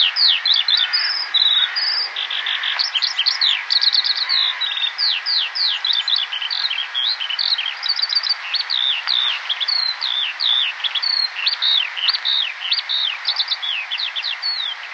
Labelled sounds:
Eurasian Skylark (Alauda arvensis)
- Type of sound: song
- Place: Möhlin, Rheinfelden, Aargau, Switzerland
- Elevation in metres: 340
- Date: 2018-03-26 10:30